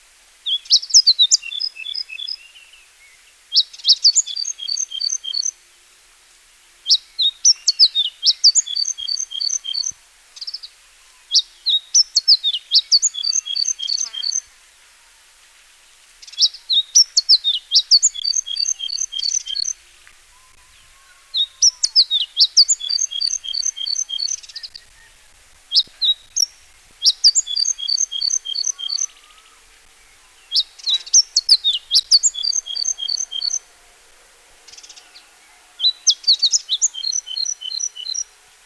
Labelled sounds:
Short-winged Cisticola (Cisticola brachypterus)
- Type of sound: song